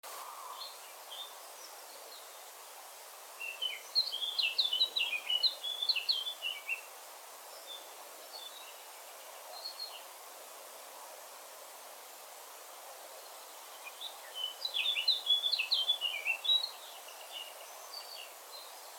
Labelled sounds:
Eurasian Blackcap (Sylvia atricapilla)
- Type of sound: song
- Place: Augsburg, Siebentischwald, east of past Behringer Hof, Germany
- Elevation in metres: 500
- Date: 2017-06-08 11:00
- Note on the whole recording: in undergrowth in mixed forest -sound was 4 days long trapped at this place -habi{KNÖd-2}